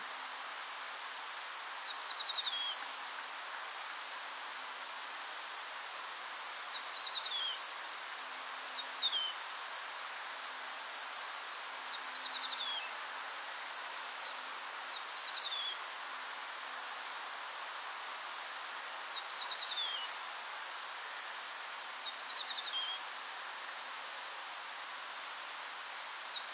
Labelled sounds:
European Robin (Erithacus rubecula)
- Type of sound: song
- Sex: male
- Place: La Teste-de-Buch, Gironde, Aquitaine, France
- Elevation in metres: 0
- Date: 2015-06-11 09:00
- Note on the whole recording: Male with a territorial behavior. Strange song